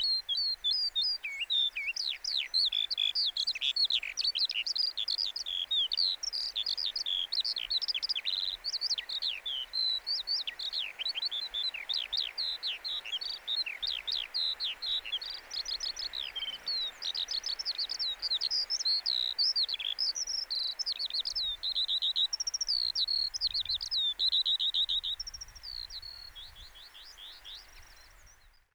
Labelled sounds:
Eurasian Skylark (Alauda arvensis)
- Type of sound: song